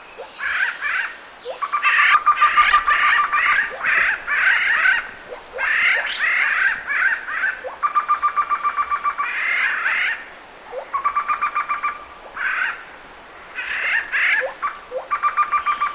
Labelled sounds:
Black Laughingthrush (Melanocichla lugubris)